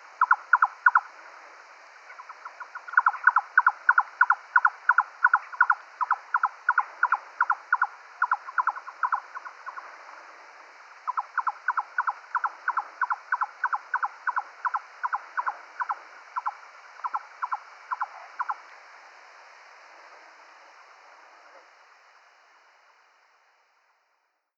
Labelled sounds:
Red-necked Nightjar (Caprimulgus ruficollis)
- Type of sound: song